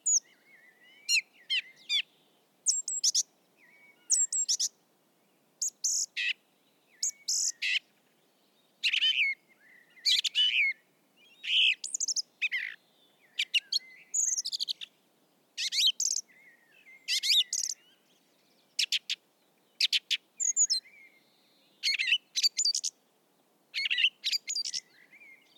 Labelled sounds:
Song Thrush (Turdus philomelos)
- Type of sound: song